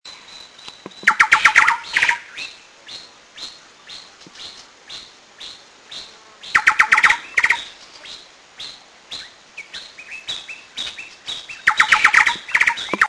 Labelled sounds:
Papyrus Gonolek (Laniarius mufumbiri)
- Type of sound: Duet - typical
- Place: Gashora, S. Rwanda, Rwanda
- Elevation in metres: 1330
- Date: 2010-06-13 12:00